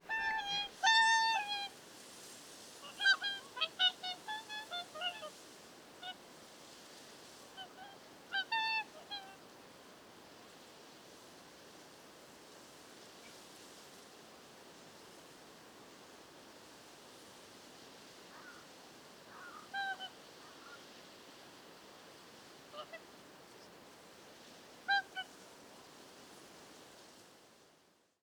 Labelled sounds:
Whooper Swan (Cygnus cygnus)
- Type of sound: call
- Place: Sääre, Saaremaa Parish, Saare County, Estonia
- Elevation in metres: 0
- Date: 2022-10-24 09:00